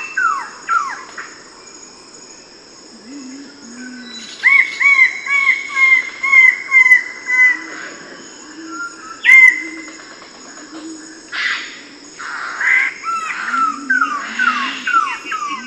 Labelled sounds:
Red Bird-of-paradise (Paradisaea rubra)
- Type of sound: display